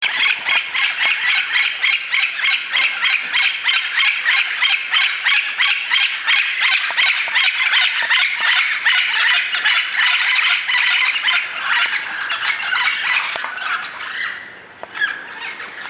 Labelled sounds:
Orange-winged Amazon (Amazona amazonica)
- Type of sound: song
- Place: Reserva do Setor Sítio de Recreio Caraíbas-Goiânia, Goiás, Brazil
- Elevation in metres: 750
- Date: 2017-07-11 17:04